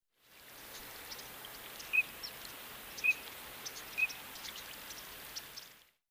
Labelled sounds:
Green-winged Teal (Anas carolinensis)
- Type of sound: call
- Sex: male
- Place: Henderson Bird Viewing Preserve, Henderson, Nevada, United States
- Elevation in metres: 500
- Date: 2018-01-16 11:19